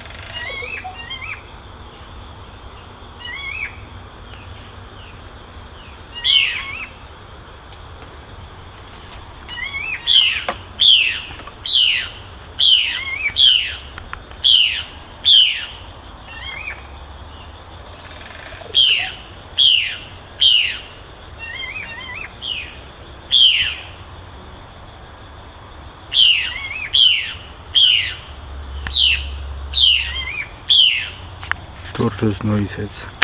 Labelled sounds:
Spectacled Thrush (Turdus nudigenis)
- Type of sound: song